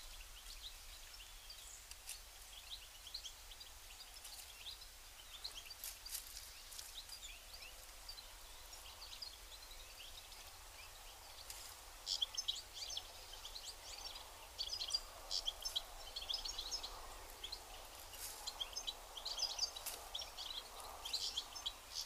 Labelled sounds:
European Goldfinch (Carduelis carduelis)